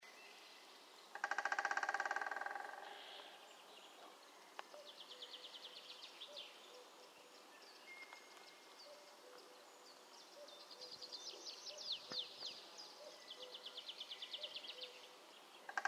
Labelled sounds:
White-backed Woodpecker (Dendrocopos leucotos)
- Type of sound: drumming
- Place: Rugāju pagasts, Rugāji Municipality, Latvia
- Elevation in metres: 110
- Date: 2020-06-23 21:00